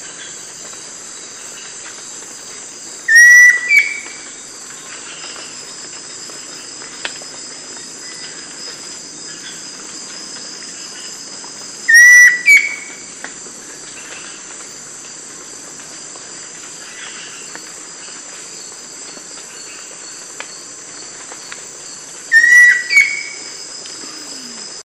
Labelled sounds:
Hook-billed Kingfisher (Melidora macrorrhina)
- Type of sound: song